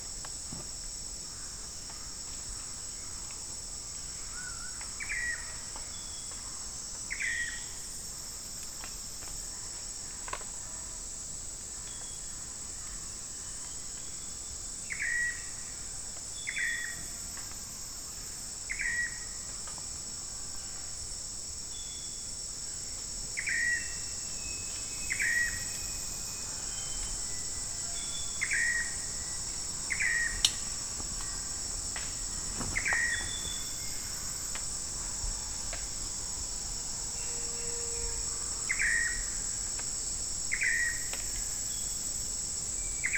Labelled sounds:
Blue-backed Manakin (Chiroxiphia pareola)
- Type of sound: call
- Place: Tupana lodge, Amazonas, Brazil
- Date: 2009-04-13